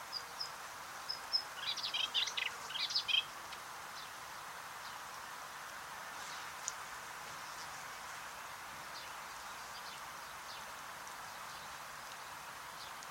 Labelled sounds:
Melodious Warbler (Hippolais polyglotta)
- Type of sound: song